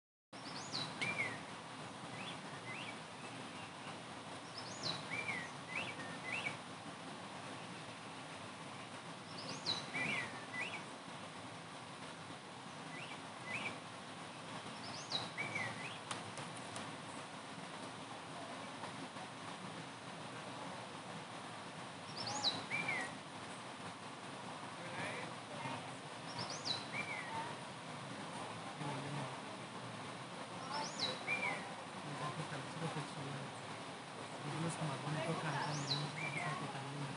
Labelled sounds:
White-breasted Wood Wren (Henicorhina leucosticta)
- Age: adult
- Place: Pereira, Pereira, Risaralda, Colombia
- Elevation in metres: 1400
- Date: 2021-09-24 09:00